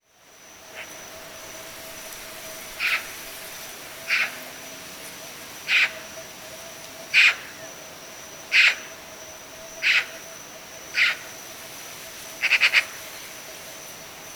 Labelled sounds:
Eurasian Magpie (Pica pica)
- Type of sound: call
- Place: Marjal dels Moros (Sagunt), Valencia, Comunidad Valenciana, Spain
- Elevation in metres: 0
- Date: 2020-06-17 20:27
- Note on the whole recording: Entorno de carrizo, lámina de agua somera y Tamarix